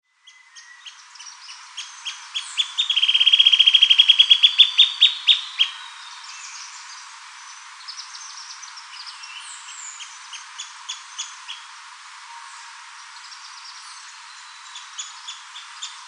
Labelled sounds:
Lesser Woodcreeper (Xiphorhynchus fuscus)
- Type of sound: song
- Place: Curitiba - Paraná State, Brazil
- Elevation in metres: 934
- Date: 2010-09-08 17:47